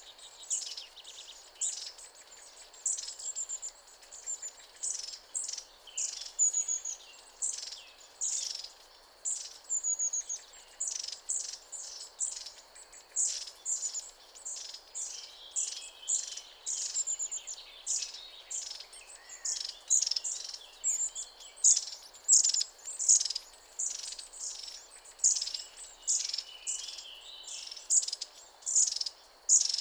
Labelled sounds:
Long-tailed Tit (Aegithalos caudatus)
- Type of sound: call